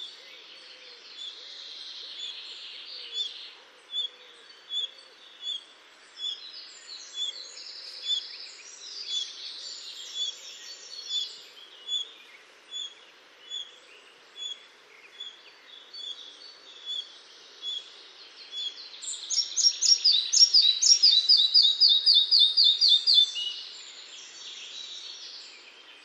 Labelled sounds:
Red-breasted Flycatcher (Ficedula parva)